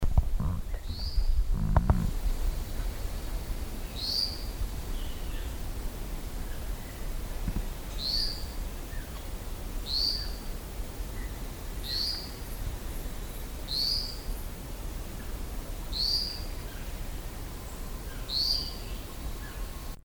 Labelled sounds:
Yellow-olive Flatbill (Tolmomyias sulphurescens)
- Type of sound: call
- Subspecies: sulphurescens
- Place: Parque Nacional Itatiaia (Hotel Simon), Rio de Janeiro, Brazil
- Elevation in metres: 1080
- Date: 2004-02-19